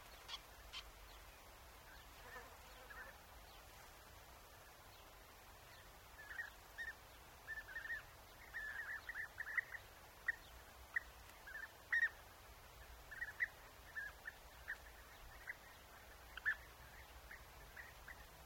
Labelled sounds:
European Bee-eater (Merops apiaster)